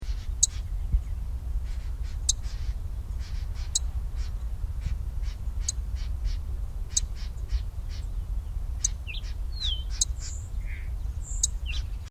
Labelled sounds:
Striped Sparrow (Oriturus superciliosus)
- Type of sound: call
- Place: La Cima, Mexico DF, Mexico
- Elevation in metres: 3000
- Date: 2006-06-17 9:25